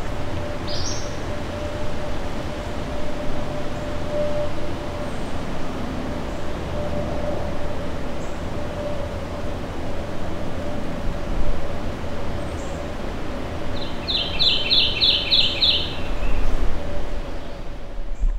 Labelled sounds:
Kentucky Warbler (Geothlypis formosa)
- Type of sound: song